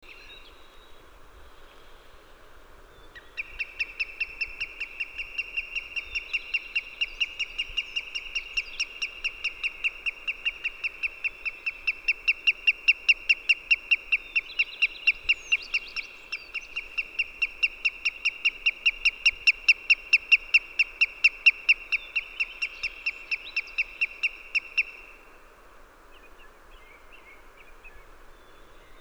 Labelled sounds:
Common Greenshank (Tringa nebularia)
- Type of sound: alarm call
- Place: Inari, Pohjois-Lappi, Lapland, Finland
- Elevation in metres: 130
- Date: 2004-06-16